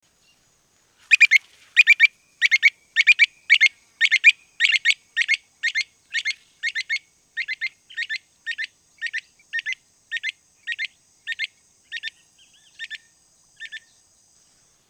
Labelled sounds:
Pied Plover (Hoploxypterus cayanus)
- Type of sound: call
- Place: Puerto Hamburgo, Riberalta, Beni, Bolivia
- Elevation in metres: 130
- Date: 2013-08-30 17:00
- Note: call from a single bird flushing off the muddy bank of a river